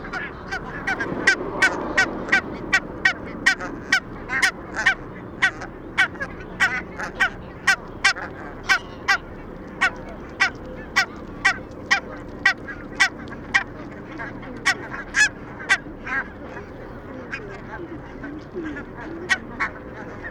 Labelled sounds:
Barnacle Goose (Branta leucopsis)
- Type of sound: flight call
- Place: Getteröns Naturcenter, Varberg Halland, Sweden
- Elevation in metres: 0
- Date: 2023-09-06 18:00